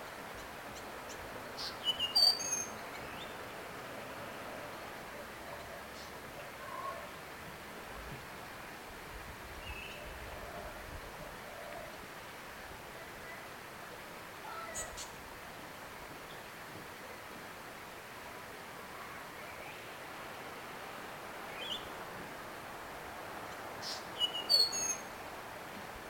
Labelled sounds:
Brown Thornbill (Acanthiza pusilla)
- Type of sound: song